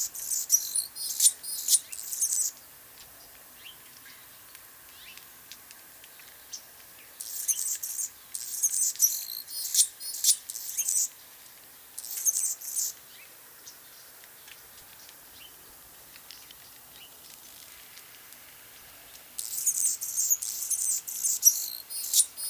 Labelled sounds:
Anna's Hummingbird (Calypte anna)
- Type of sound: song